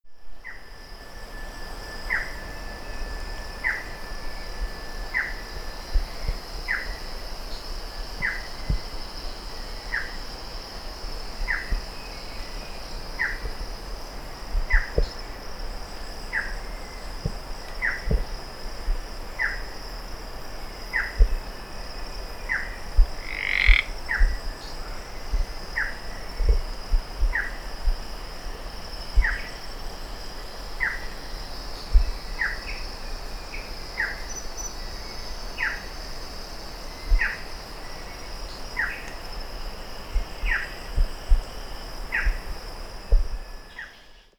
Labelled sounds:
Barred Forest Falcon (Micrastur ruficollis)
- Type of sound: song
- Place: Tapiraí, São Paulo, Brazil
- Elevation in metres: 440
- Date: 2021-01-22 05:30